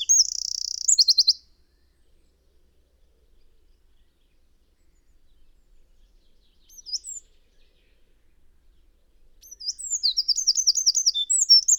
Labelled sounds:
Eurasian Wren (Troglodytes troglodytes)
- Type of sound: song